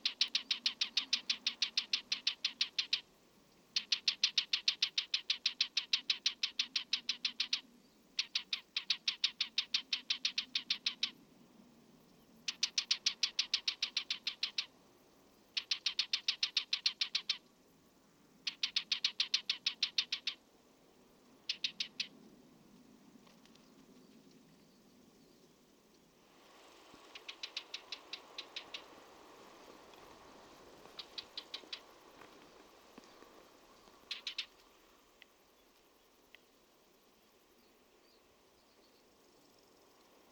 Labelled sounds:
Barred Warbler (Curruca nisoria)
- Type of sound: alarm call